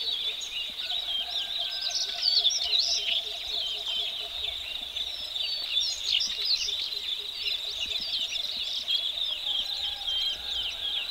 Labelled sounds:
Madagascar Stonechat (Saxicola sibilla)
- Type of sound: song